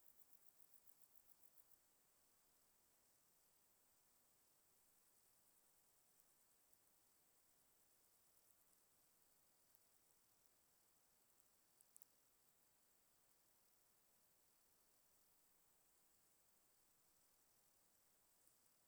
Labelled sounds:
Chorthippus binotatus
- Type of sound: calling song